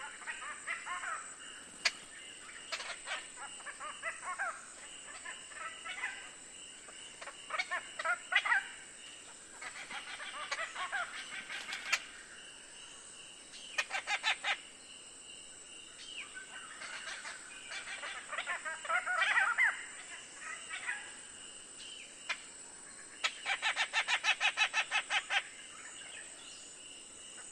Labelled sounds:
Swamp Palm Bulbul (Thescelocichla leucopleura)